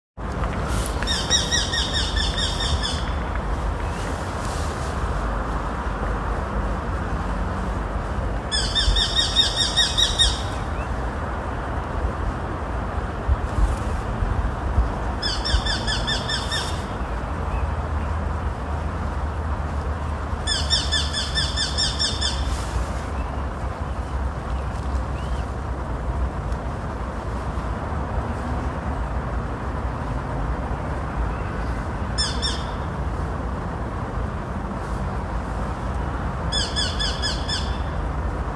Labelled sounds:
Common Kestrel (Falco tinnunculus)
- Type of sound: call
- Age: adult
- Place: Parco giochi del Montecio (near Malo), Province of Vicenza, Veneto, Italy
- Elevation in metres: 170
- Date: 2023-04-29 17:00